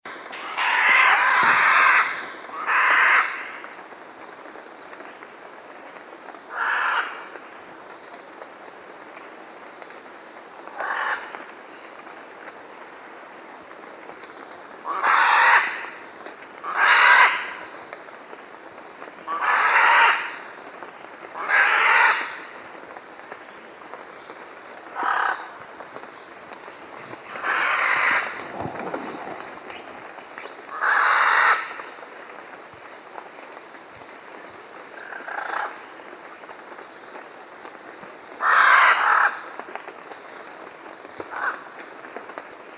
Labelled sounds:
Scarlet Macaw (Ara macao)
- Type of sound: call
- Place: Rio Cuchichá, Parque Estadual Chandless, Manoel Urbano, Acre, Brazil
- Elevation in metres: 200
- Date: 2008-02-24 14:35
- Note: DCB 610-4